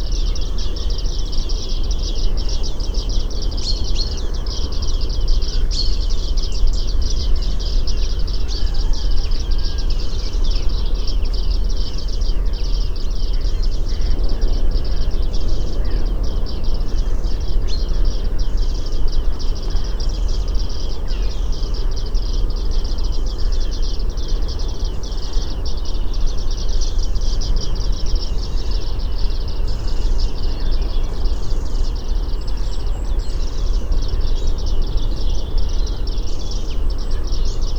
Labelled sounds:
Bearded Reedling (Panurus biarmicus)
- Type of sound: call
- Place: Coddstown, Wexford, County Wexford, Ireland
- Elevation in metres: 0
- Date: 2023-11-11 07:30
- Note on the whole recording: Roving flock near Mike, multiple calls